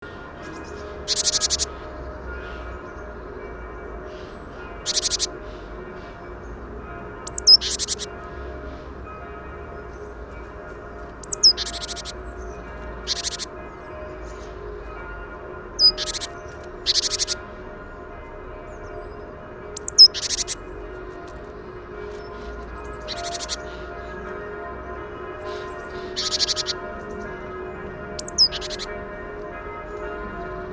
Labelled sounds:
Great Tit (Parus major)
- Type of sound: alarm call
- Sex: female
- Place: Paris, Paris, Île-de-France, France
- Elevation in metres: 50
- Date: 2014-01-01 11:00